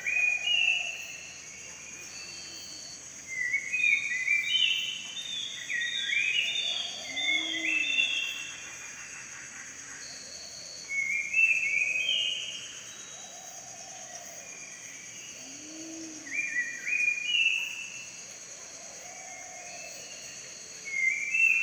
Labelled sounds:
Sulawesi Babbler (Pellorneum celebense)
- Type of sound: song